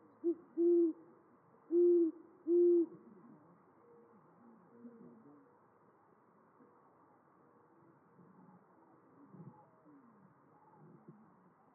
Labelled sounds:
Great Horned Owl (Bubo virginianus)